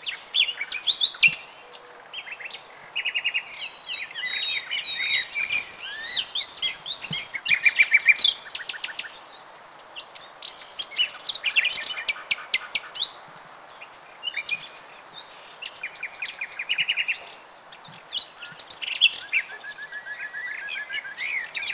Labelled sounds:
Common Nightingale (Luscinia megarhynchos)
- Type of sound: song